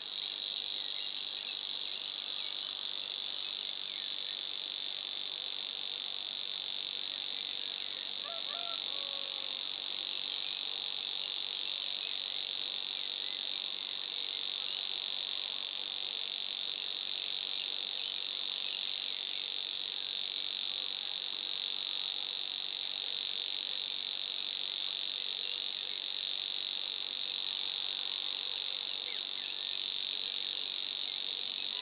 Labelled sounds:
Savi's Warbler (Locustella luscinioides)